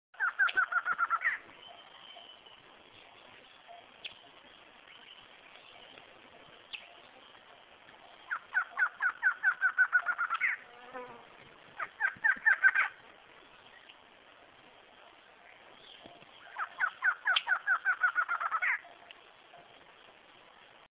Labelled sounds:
Barred Antshrike (Thamnophilus doliatus)
- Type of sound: song
- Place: Goiatins, Cartucho, Tocantins, Brazil
- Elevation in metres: 190
- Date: 2007-11-30 08:20